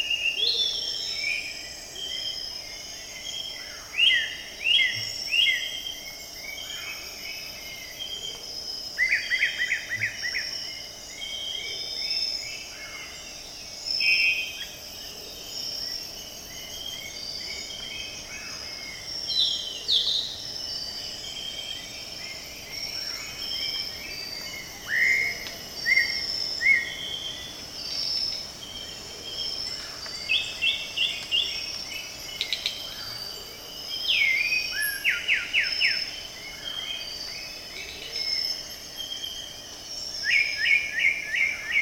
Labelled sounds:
Lawrence's Thrush (Turdus lawrencii)